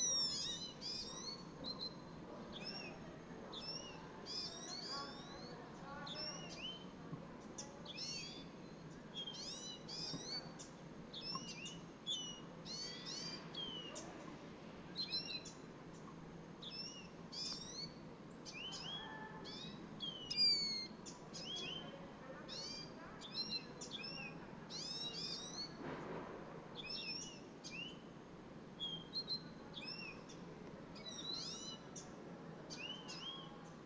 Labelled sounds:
Lesser Goldfinch (Spinus psaltria)